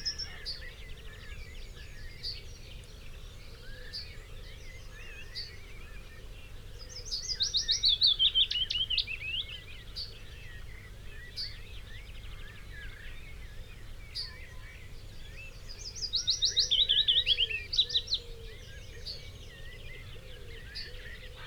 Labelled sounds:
Willow Warbler (Phylloscopus trochilus)
- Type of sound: song